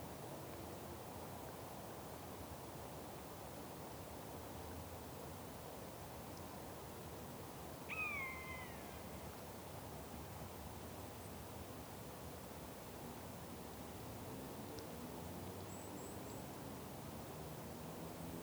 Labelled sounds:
Eurasian Jay (Garrulus glandarius)
- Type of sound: call